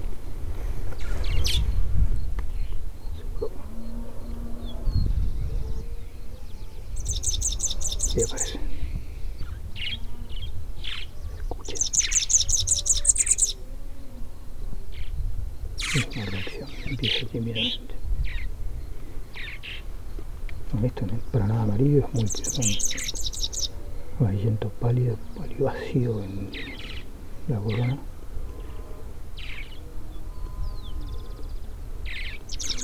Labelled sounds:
Greater Yellow Finch (Sicalis auriventris)
- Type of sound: song